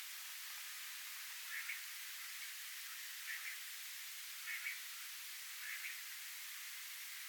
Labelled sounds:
Common Quail (Coturnix coturnix)
- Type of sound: nocturnal flight call
- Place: Bremerhaven, Bremen, Germany
- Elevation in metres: 10
- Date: 2020-06-04 01:00